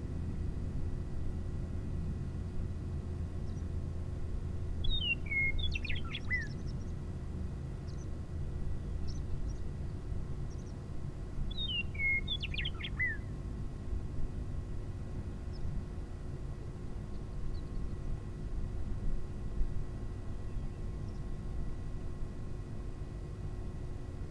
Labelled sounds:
Western Meadowlark (Sturnella neglecta)